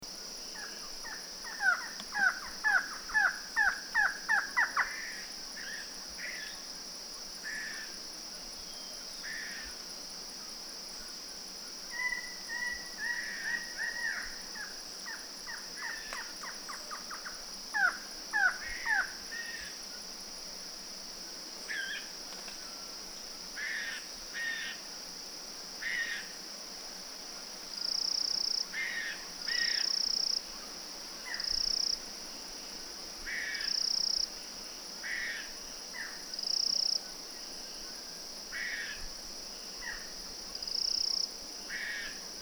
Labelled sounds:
Northern Slaty Antshrike (Thamnophilus punctatus)
- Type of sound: call, song
- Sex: male
- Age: adult
- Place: Saracá Taquera National Forest, State of Pará, Brazil
- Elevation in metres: 70
- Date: 2020-11-06 07:00